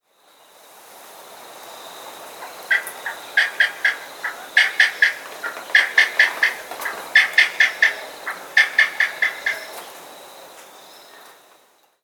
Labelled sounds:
Natal Spurfowl (Pternistis natalensis)
- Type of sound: song
- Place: Notten's Bush Camp, South Africa
- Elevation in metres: 300
- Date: 2012-09-16 18:00